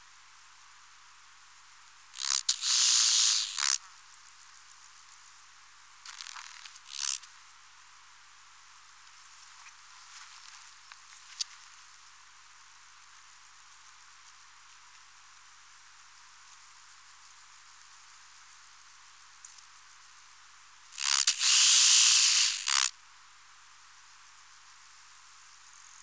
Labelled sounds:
Arcyptera fusca
- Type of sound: calling song
- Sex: male
- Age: adult
- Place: Selenge Aimag, Choni Nuch, Talwiesen, Mongolia
- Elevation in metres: 900
- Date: 1997-08-20
- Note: Filename: arcfus03.wav; tape no.: S97/1B